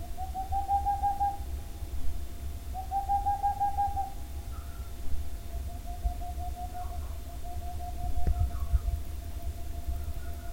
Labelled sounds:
Boreal Owl (Aegolius funereus)
- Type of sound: subsong